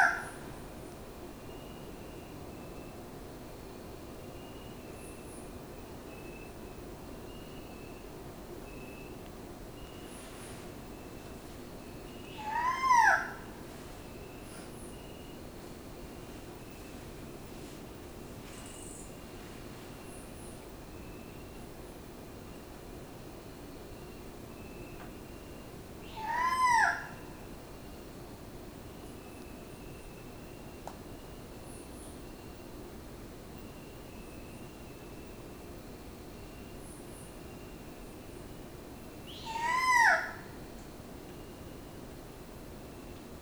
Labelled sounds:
Black-banded Owl (Strix huhula)
- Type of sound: call